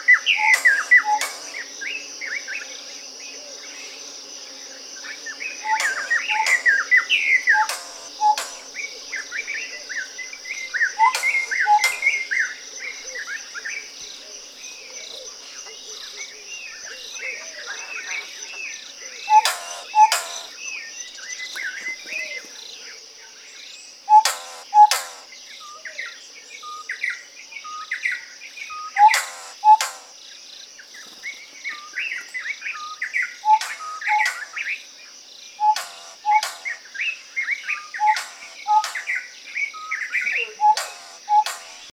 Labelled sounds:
Tropical Boubou (Laniarius major)
- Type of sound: song